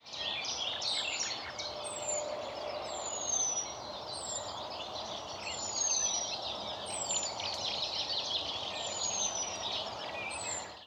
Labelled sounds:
Eurasian Penduline Tit (Remiz pendulinus)
- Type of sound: call
- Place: Herculesdammarna, Kristianstad Skåne län, Sweden
- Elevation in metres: 0
- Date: 2019-05-28 06:30